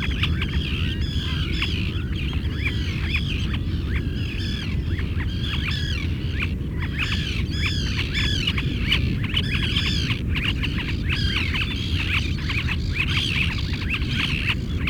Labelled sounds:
Semipalmated Plover (Charadrius semipalmatus)
- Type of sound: call